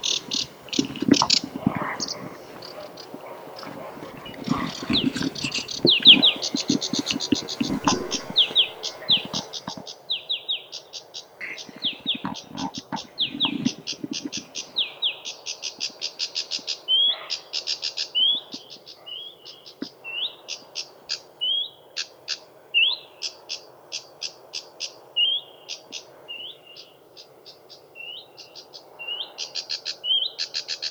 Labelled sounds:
Sedge Warbler (Acrocephalus schoenobaenus)